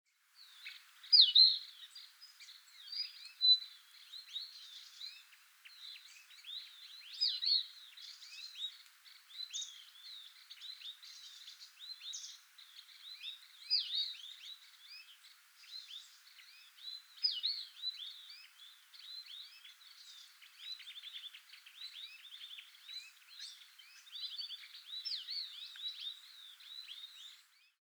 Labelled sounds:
Rufous-capped Babbler (Cyanoderma ruficeps)
- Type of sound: call
- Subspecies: bhamoense
- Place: Wu Wei Temple, Dali, Yunnan, China
- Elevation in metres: 2300
- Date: 2021-07-18 10:30